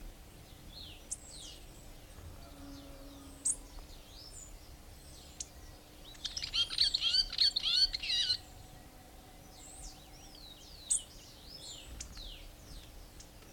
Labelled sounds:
Scarlet-bellied Mountain Tanager (Anisognathus igniventris)